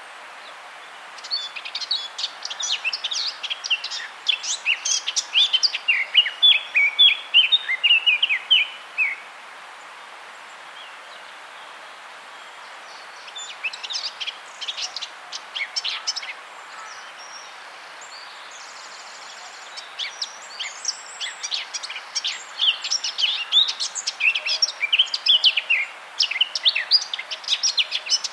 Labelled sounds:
Eurasian Blackcap (Sylvia atricapilla)
- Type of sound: song